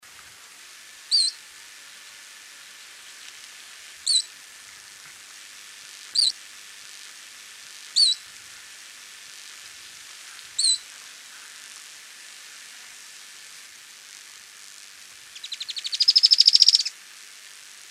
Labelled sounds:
Black-throated Thistletail (Asthenes harterti)
- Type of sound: call, song
- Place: Central Hidroeléctrica Corani, Chapare, Cochabamba, Bolivia
- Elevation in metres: 2810
- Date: 2021-02-23 14:30
- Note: DCB 828-17